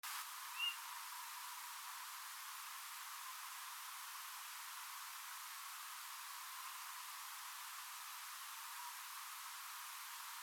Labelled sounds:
Tawny Owl (Strix aluco)
- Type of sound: call
- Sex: female
- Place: augsburg-siebentischwald-ehem. behringer hof, Germany
- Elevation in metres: 500
- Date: 2017-03-28 05:00
- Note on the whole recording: in mixed forest -sound was trapped ..habi: behWESatMOOS-SITTA1